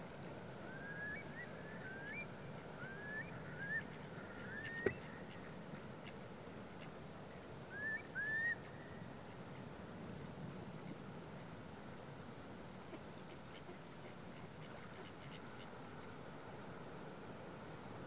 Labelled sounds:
Song Thrush (Turdus philomelos)
- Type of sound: nocturnal flight call
- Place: Derrynafinnia, County Cork, Ireland
- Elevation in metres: 0
- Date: 2022-10-01 04:30